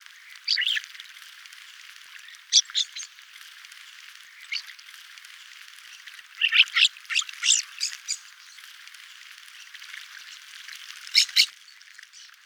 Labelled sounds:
Rosy Starling (Pastor roseus)
- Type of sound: call
- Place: Mahmudia, Județul Tulcea, Romania
- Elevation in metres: 50
- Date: 2014-06-23 16:30